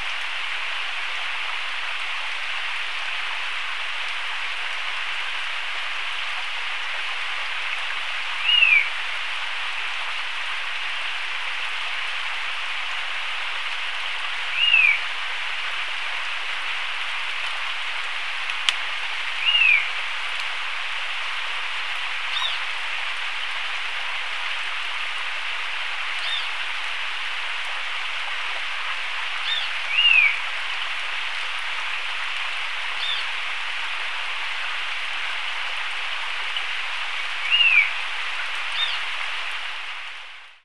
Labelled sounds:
Ocellated Tapaculo (Acropternis orthonyx)
- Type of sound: song